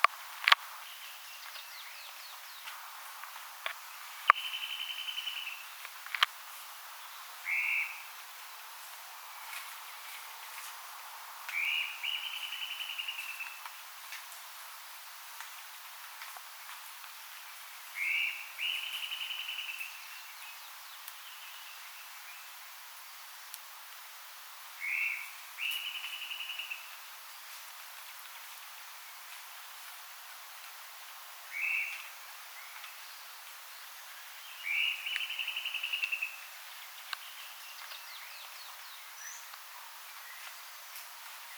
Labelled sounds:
White-breasted Mesite (Mesitornis variegatus)
- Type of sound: call
- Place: Boeny, Mahajanga Province, Madagascar
- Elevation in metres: 170
- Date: 2018-05-15 06:00